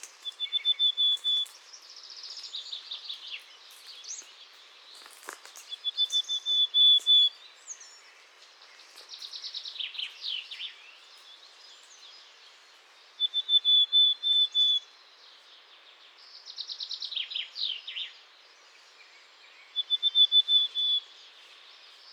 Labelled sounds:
Willow Tit (Poecile montanus)
- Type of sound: song, elongated song
- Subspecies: montanus
- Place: Saint-Jean-Saint-Nicolas, Hautes-Alpes, Provence-Alpes-Côte d'Azur, France
- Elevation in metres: 1800
- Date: 2021-05-29 06:00